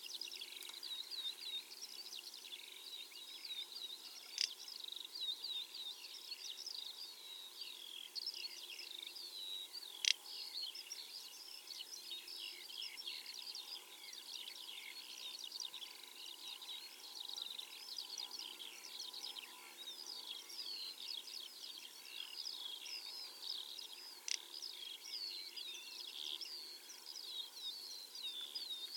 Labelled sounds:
Little Bustard (Tetrax tetrax)
- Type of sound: song